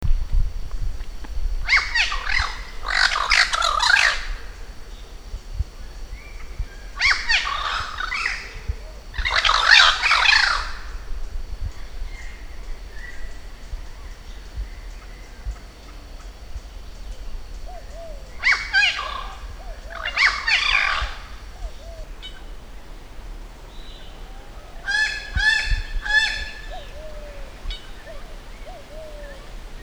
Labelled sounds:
Cuban Crow (Corvus nasicus)
- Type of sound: call
- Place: Finca La Belen, Camaguey, Cuba
- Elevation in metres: 120
- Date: 2014-11-30 07:30
- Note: Open woodland